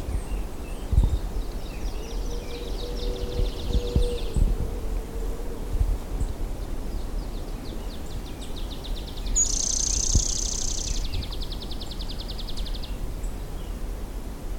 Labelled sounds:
White-sided Flowerpiercer (Diglossa albilatera)